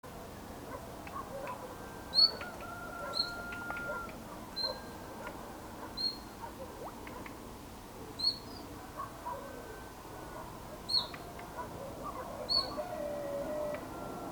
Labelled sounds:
Common Chiffchaff (Phylloscopus collybita)
- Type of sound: call
- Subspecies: tristis
- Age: juvenile
- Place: Yashkul', Yashkulsky District, Republic of Kalmykia, Russian Federation
- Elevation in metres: -10
- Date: 2023-09-11 06:00